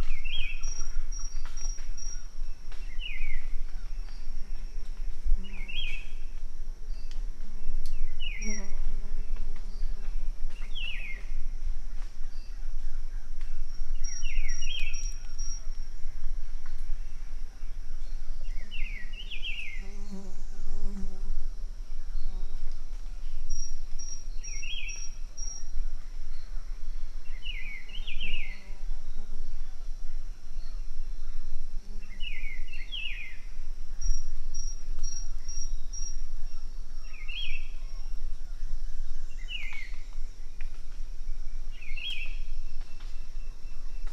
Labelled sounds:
Buff-throated Saltator (Saltator maximus)
- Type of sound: song